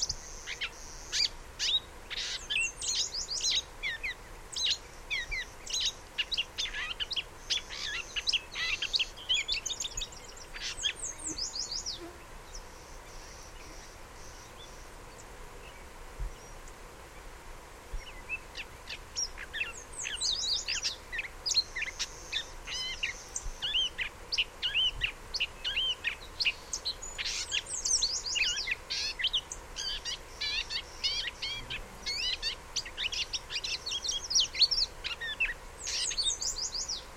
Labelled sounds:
Grey Catbird (Dumetella carolinensis)
- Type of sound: song